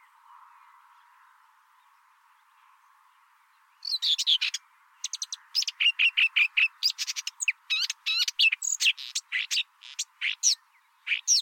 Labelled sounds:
Marsh Warbler (Acrocephalus palustris)
- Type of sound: song